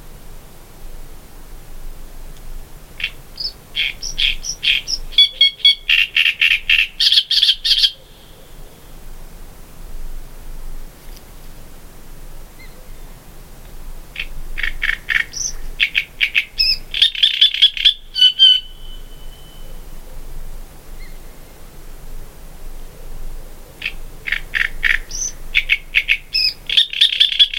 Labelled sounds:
Great Reed Warbler (Acrocephalus arundinaceus)
- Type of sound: song